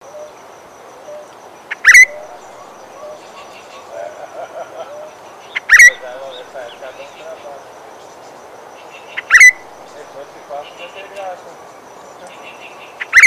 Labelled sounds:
Long-billed Wren (Cantorchilus longirostris)
- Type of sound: call
- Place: Bairro do Guaraú, Peruíbe, São Paulo State, Brazil
- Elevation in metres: 20
- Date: 2018-04-10 07:30